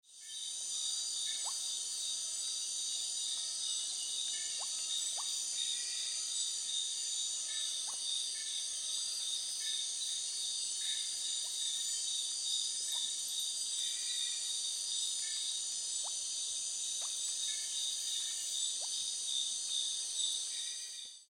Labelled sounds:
Pauraque (Nyctidromus albicollis)
- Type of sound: call
- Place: Borba, Amazonas, Brazil
- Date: 2007-07-18